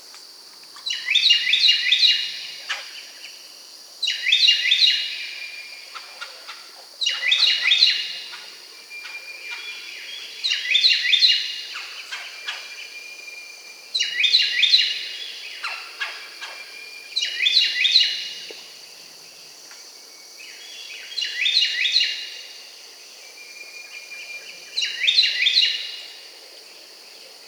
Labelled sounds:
Carolina Wren (Thryothorus ludovicianus)
- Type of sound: song
- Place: Goethe State Park, Levy County, Florida, United States
- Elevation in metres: 20
- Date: 2022-03-16 07:53